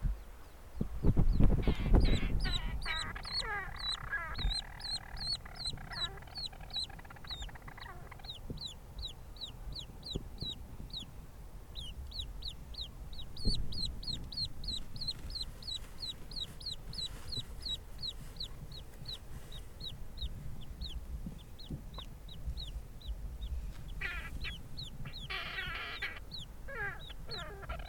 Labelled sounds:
European Storm Petrel (Hydrobates pelagicus)